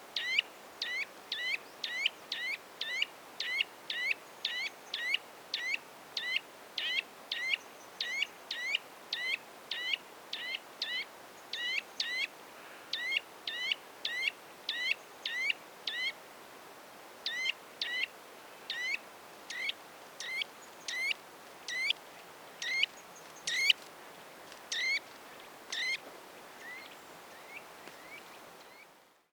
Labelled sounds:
Eurasian Nuthatch (Sitta europaea)
- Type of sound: call